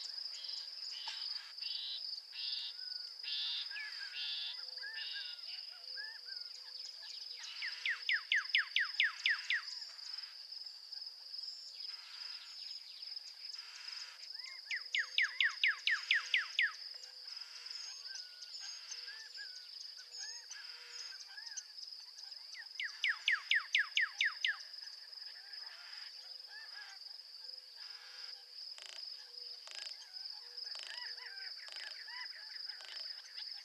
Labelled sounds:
Pyrrhuloxia (Cardinalis sinuatus)
- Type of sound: song